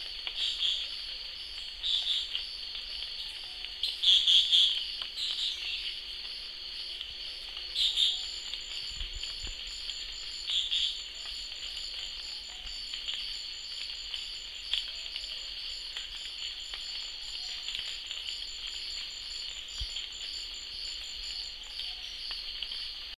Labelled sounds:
Round-tailed Manakin (Ceratopipra chloromeros)